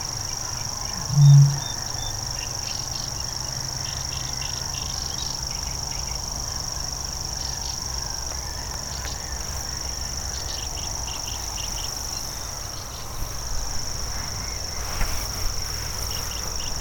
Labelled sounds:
Common Grasshopper Warbler (Locustella naevia)
- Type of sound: song